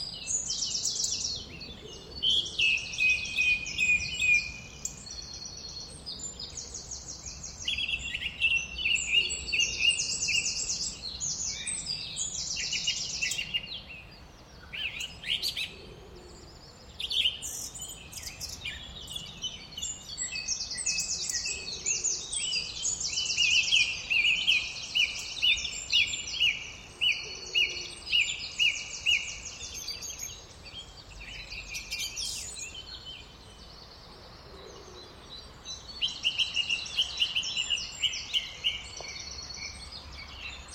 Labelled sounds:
Song Thrush (Turdus philomelos)
- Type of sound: song